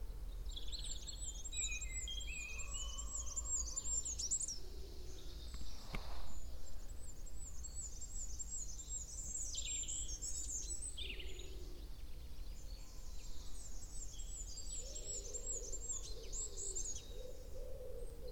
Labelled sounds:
Goldcrest (Regulus regulus)
- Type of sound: song
- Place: Great Britain (near Harwood Dale), North Yorkshire, England, United Kingdom
- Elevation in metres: 220
- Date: 2022-04-17 09:00